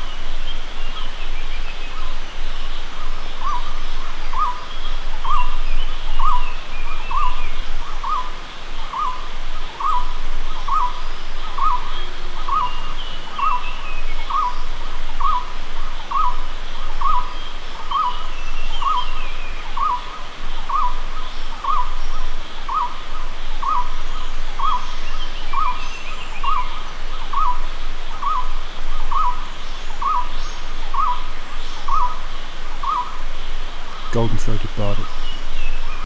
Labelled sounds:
Golden-throated Barbet (Psilopogon franklinii)
- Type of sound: song